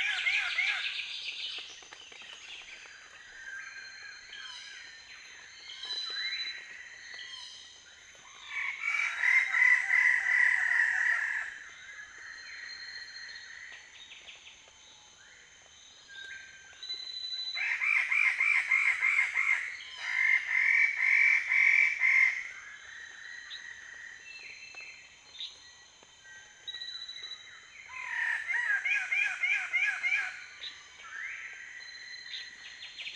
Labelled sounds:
Standardwing (Semioptera wallacii)
- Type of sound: song